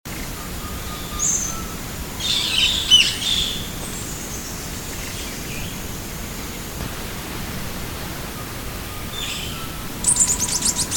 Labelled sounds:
Boat-billed Flycatcher (Megarynchus pitangua)
- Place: SFF Los Colorados, Colombia
- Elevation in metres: 300
- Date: 1996-01-08